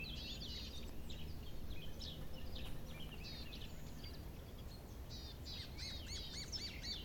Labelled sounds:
Willow Tit (Poecile montanus)
- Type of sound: call
- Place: Altmarkkreis Salzwedel (near Klötze), Sachsen-Anhalt, Germany
- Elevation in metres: 60
- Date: 2021-04-20 08:00